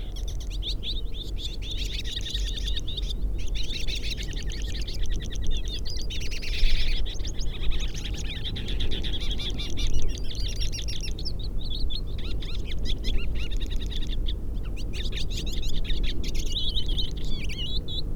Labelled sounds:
Ethiopian Swallow (Hirundo aethiopica)